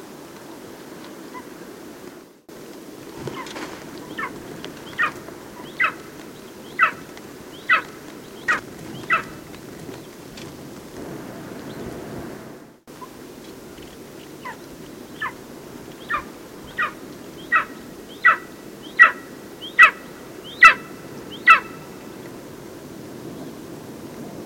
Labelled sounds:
Golden Eagle (Aquila chrysaetos)